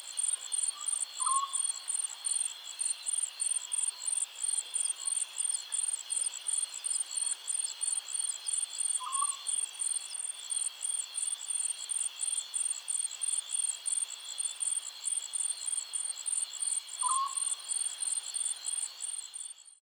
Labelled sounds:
African Scops Owl (Otus senegalensis)
- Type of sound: song